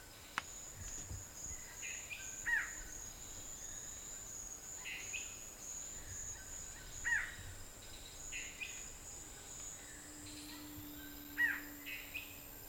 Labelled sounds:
Mouse-colored Antshrike (Thamnophilus murinus)